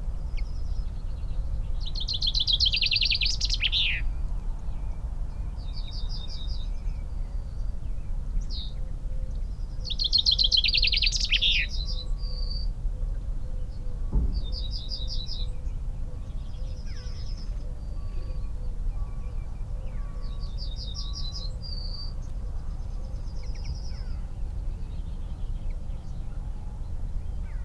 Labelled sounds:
Common Chaffinch (Fringilla coelebs)
- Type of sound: song